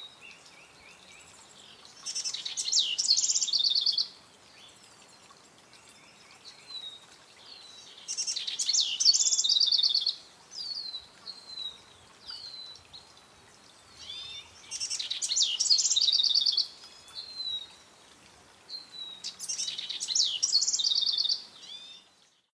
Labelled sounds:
House Wren (Troglodytes aedon)
- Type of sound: song